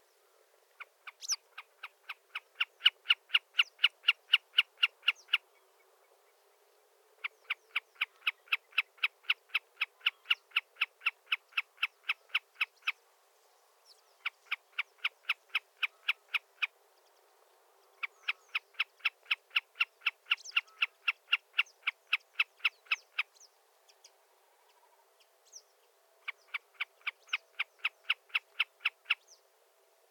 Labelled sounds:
Common Snipe (Gallinago gallinago)
- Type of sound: song
- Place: Asköviken, Västerås, Sweden
- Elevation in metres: 10
- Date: 2014-06-15 17:15
- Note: Song from the ground